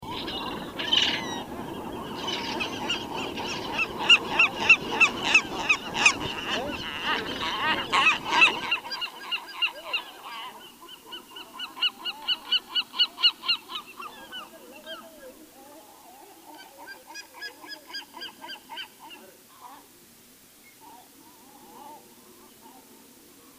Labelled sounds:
Western Gull (Larus occidentalis)
- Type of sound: call
- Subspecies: wymani
- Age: adult
- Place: Laguna Manuela, Baja California, Mexico
- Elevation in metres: 0
- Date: 2021-04-21 15:52
- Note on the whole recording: flock coming for food around fisherfolk